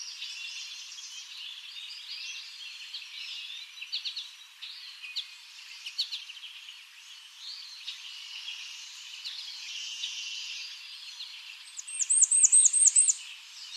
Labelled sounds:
Cape May Warbler (Setophaga tigrina)
- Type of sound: song